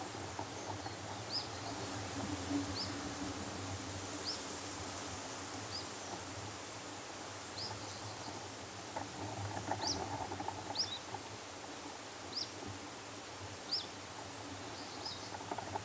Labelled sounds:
Common Chiffchaff (Phylloscopus collybita)
- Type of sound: call
- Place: Baix Empordà (near Jafre), Girona, Catalunya, Spain
- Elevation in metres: 40
- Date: 2024-03-02 16:30